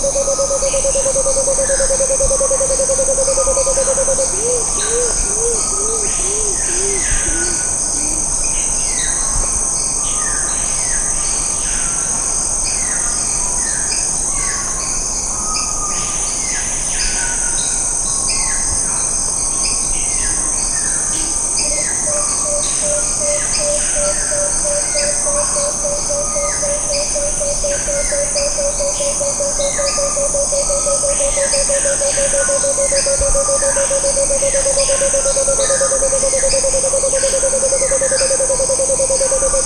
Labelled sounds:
Striated Antthrush (Chamaeza nobilis)
- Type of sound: song